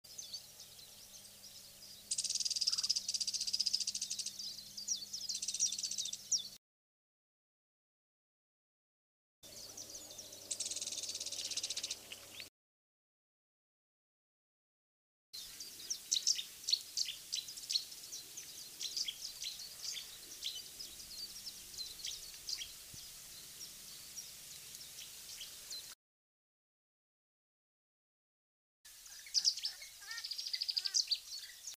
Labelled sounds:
Cetti's Warbler (Cettia cetti)
- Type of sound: call, song
- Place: brazo del este, sevilla, andalucía, Spain
- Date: 2016-01-22